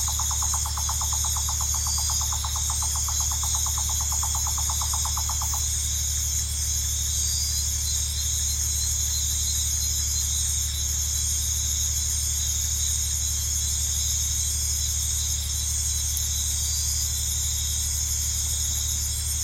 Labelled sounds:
Swamp Nightjar (Caprimulgus natalensis)